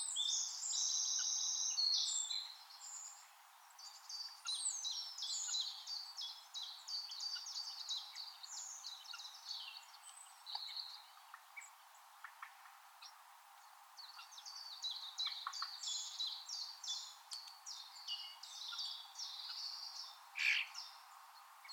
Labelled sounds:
Common Starling (Sturnus vulgaris)